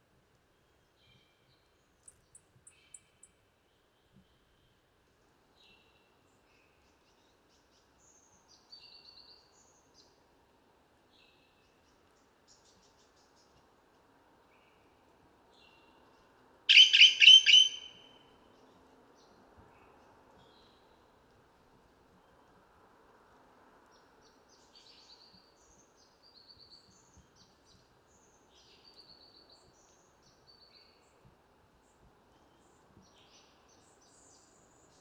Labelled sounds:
Grey Currawong (Strepera versicolor)
- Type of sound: call